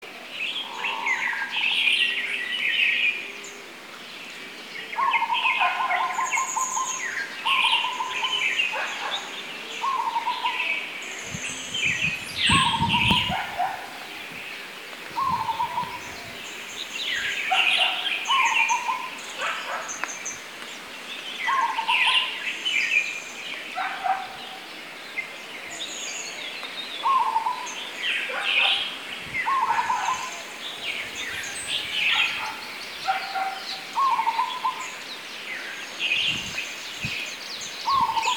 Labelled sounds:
Zebra Dove (Geopelia striata)
- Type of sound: call, song
- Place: Curepipe, Plaines Wilhems, Mauritius
- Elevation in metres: 600
- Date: 2014-11-18 09:00